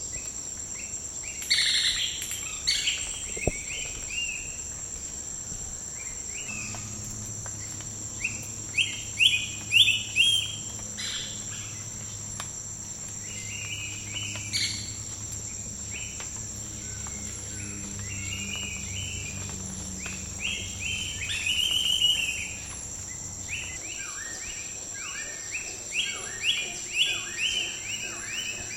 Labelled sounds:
Bright-rumped Attila (Attila spadiceus)
- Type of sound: call